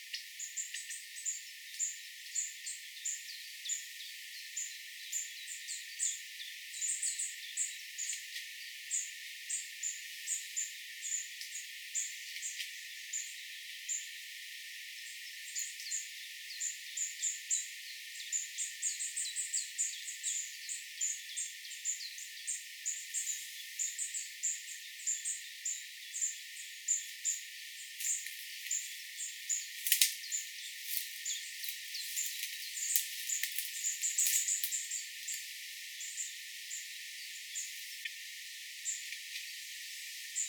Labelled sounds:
Hawfinch (Coccothraustes coccothraustes)
- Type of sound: call